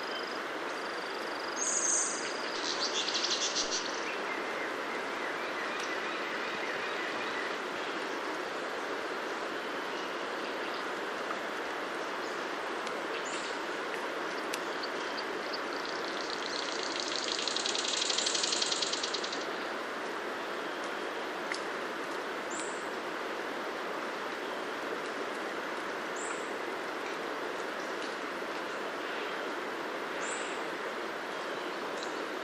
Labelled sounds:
King of Saxony Bird-of-paradise (Pteridophora alberti)
- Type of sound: display